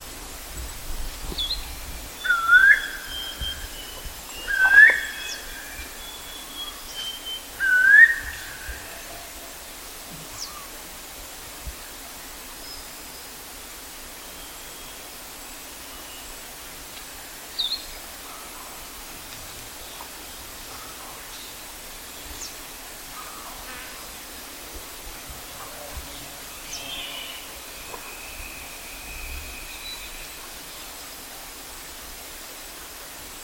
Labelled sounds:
Pacific Koel (Eudynamys orientalis)
- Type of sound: call
- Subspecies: picatus
- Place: Wetar Island, Indonesia
- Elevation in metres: 190
- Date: 2014-10-12 17:30